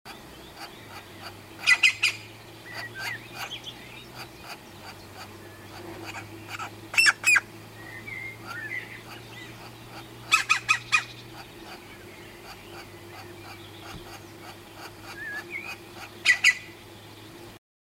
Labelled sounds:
European Green Woodpecker (Picus viridis)
- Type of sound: begging call, call
- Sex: female, male
- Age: adult, nestling
- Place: Saarpfalz-Kreis (near Gersheim), Moselle, Saarland, Germany
- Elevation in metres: 260
- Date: 2021-06-10 11:28
- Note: Adult Green Woodpecker No. 1 rattles near breeding cavity in plum tree, then female nestling is calling at flight hole (begging calls and rattle call), then rattles ad. 1, at last calls ad. 2 (audio from video)